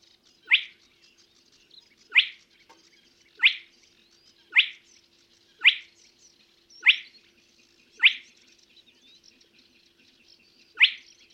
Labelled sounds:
Spotted Crake (Porzana porzana)
- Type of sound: song